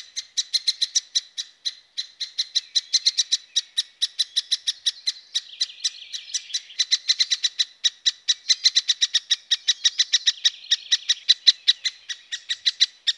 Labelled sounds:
Lesser Spotted Woodpecker (Dryobates minor)
- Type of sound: alarm call